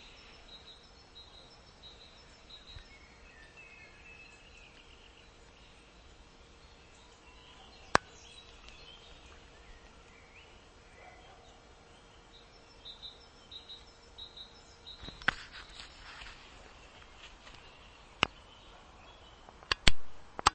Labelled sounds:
European Robin (Erithacus rubecula)
- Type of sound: call